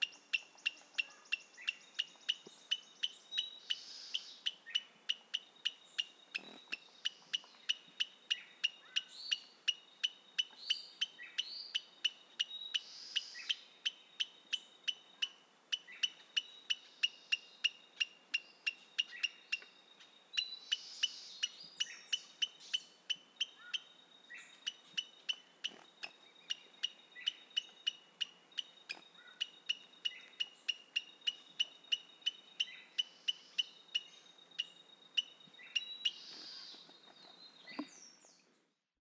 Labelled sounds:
Eared Pygmy Tyrant (Myiornis auricularis)
- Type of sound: song